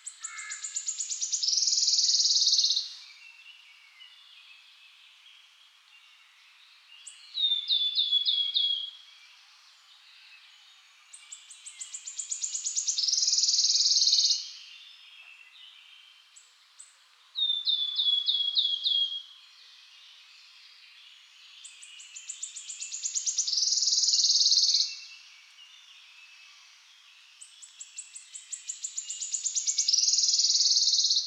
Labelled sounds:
Wood Warbler (Phylloscopus sibilatrix)
- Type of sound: song